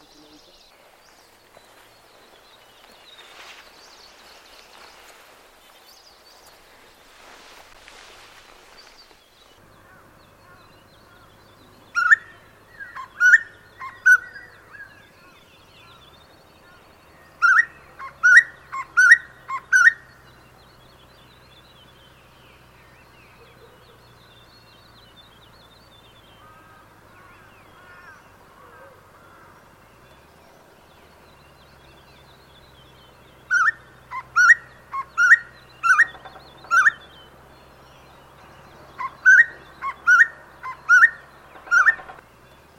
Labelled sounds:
Giant Laughingthrush (Ianthocincla maxima)